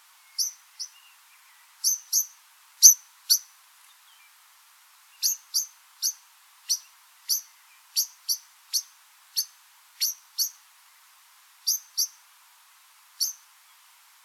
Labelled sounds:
Common Blackbird (Turdus merula)